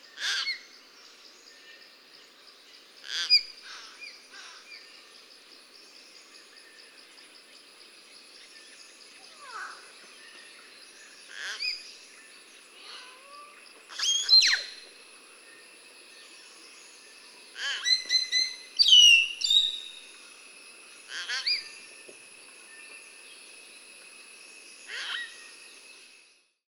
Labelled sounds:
Southern Hill Myna (Gracula indica)
- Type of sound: call